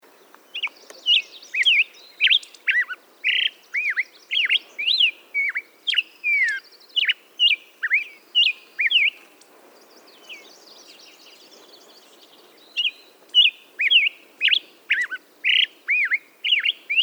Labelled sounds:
Black-headed Grosbeak (Pheucticus melanocephalus)
- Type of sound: song
- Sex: male
- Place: Blue Ridge Rd, Solano County, California, United States
- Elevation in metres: 750
- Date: 2023-05-19 06:51